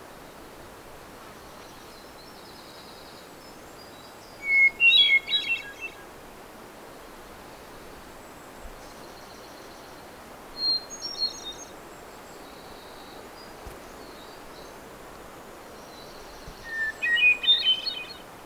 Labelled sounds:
Hermit Thrush (Catharus guttatus)
- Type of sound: song